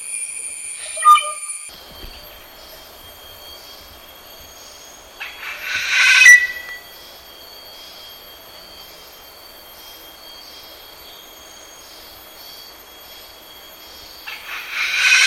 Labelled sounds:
Malayan Black Magpie (Platysmurus leucopterus)